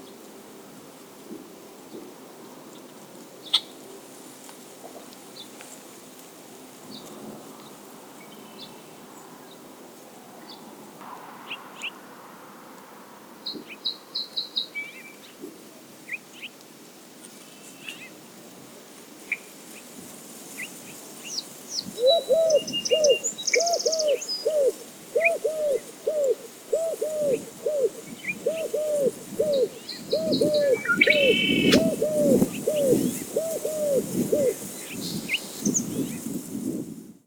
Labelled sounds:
Eurasian Collared Dove (Streptopelia decaocto)
- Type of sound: Song